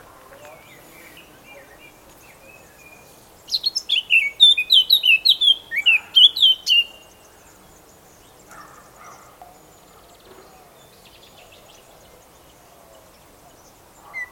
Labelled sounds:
Eurasian Blackcap (Sylvia atricapilla)
- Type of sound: song